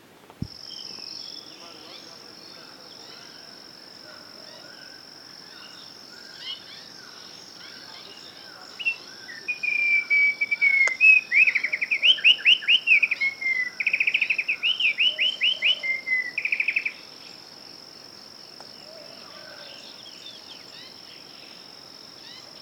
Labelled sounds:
Black-faced Munia (Lonchura molucca)
- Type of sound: call
- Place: Kelimutu, Kabupaten Ende, Nusa Tenggara Timur, Indonesia
- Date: 1998-08-25